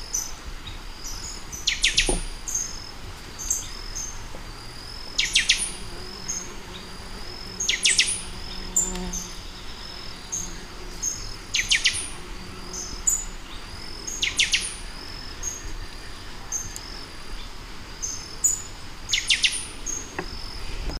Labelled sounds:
Buffy-fronted Seedeater (Sporophila frontalis)
- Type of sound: song